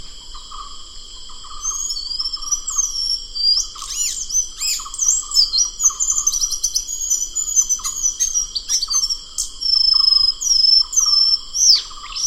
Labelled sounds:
Rufous-browed Flycatcher (Anthipes solitaris)
- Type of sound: song
- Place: Sumatra, Kabupaten Nagan Raya, Aceh, Indonesia
- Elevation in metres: 1100
- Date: 2019-07-14 08:30